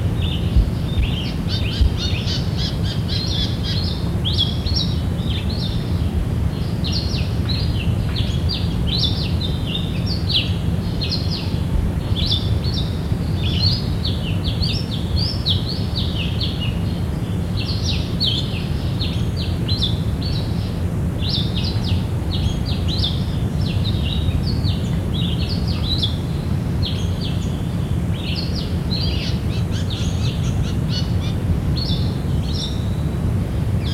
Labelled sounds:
Micronesian Myzomela (Myzomela rubratra)
- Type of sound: dawn chorus